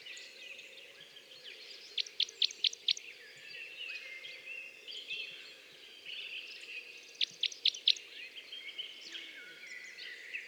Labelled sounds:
Red Crossbill (Loxia curvirostra)
- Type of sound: song